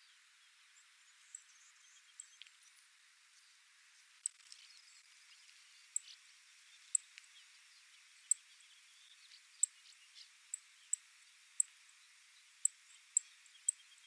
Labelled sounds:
Bell's Sparrow (Artemisiospiza belli)